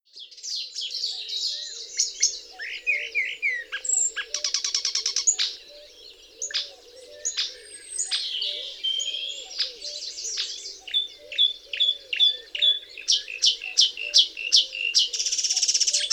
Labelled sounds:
Marsh Warbler (Acrocephalus palustris)
- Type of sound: song
- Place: Cambridgeshire, United Kingdom
- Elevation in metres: 1
- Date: 2016-06-06 05:00